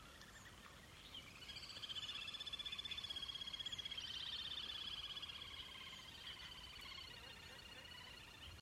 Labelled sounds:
Little Grebe (Tachybaptus ruficollis)
- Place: Shangrao Shi, Jiangxi Sheng, China
- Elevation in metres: 70
- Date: 2021-04-17 15:00